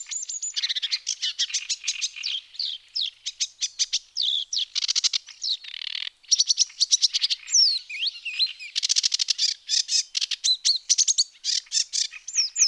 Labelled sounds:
Sedge Warbler (Acrocephalus schoenobaenus)
- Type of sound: song